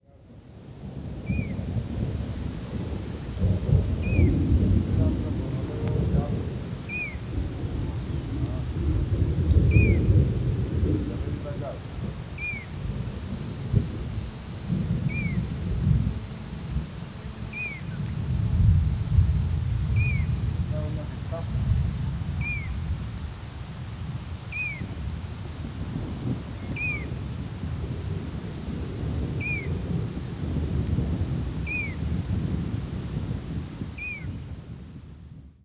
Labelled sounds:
Golden-faced Tyrannulet (Zimmerius chrysops)
- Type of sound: song
- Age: adult
- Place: Reserva natural Pirineos Apia, Colombia
- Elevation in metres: 1800
- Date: 2018-05-18 15:08